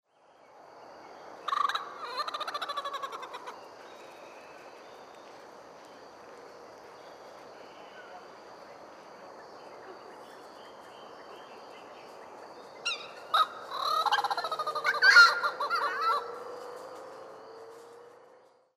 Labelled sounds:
Orange-footed Scrubfowl (Megapodius reinwardt)
- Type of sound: call
- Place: Cairns, Queensland, Australia
- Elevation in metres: 0
- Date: 2015-08-13 06:30